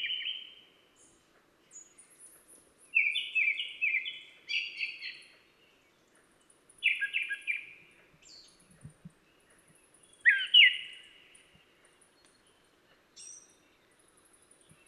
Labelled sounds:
Black Thrush (Turdus infuscatus)
- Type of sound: song